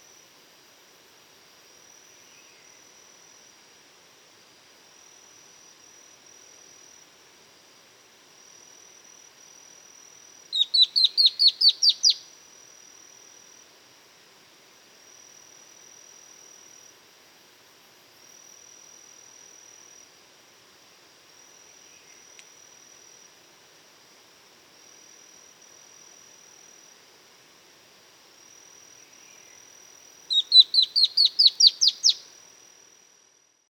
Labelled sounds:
Black-throated Antbird (Myrmophylax atrothorax)
- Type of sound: song